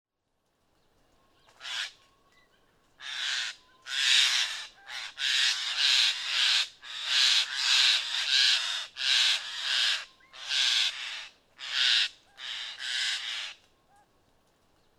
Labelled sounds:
Black-headed Jay (Garrulus lanceolatus)